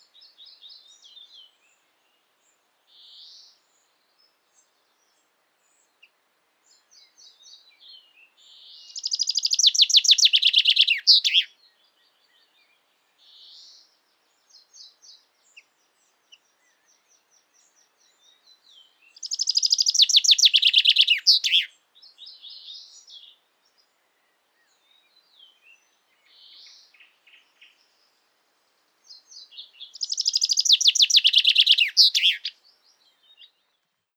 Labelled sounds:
Common Chaffinch (Fringilla coelebs)
- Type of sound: song